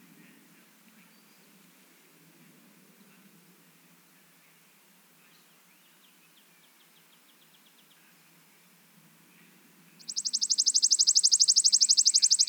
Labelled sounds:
Chipping Sparrow (Spizella passerina)
- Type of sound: song